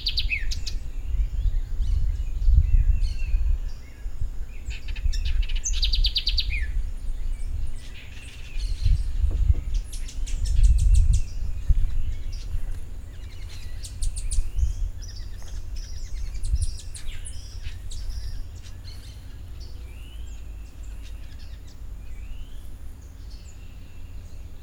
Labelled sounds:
House Wren (Troglodytes aedon)